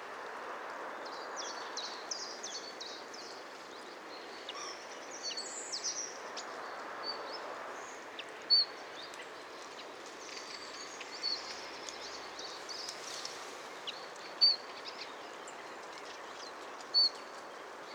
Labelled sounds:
Common Chiffchaff (Phylloscopus collybita)
- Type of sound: call